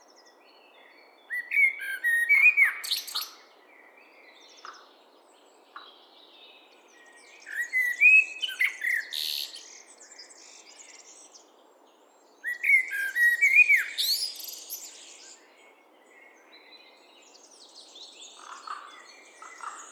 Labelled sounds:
Common Blackbird (Turdus merula)
- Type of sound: song